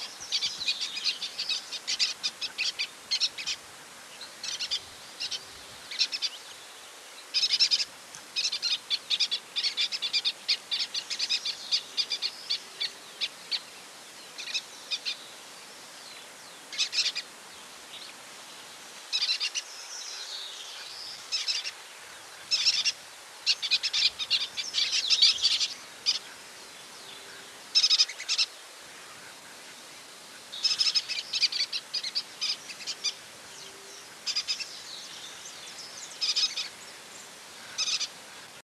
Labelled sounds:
Green-cheeked Parakeet (Pyrrhura molinae)
- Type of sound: begging call